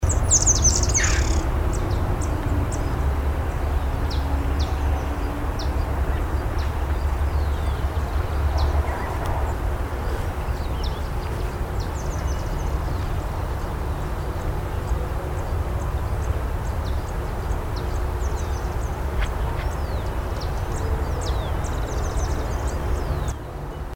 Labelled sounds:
Rusty Flowerpiercer (Diglossa sittoides)
- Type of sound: song
- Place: Humedal del Salitre en Bogota, Colombia
- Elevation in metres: 2541
- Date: 2011-07-13 08:00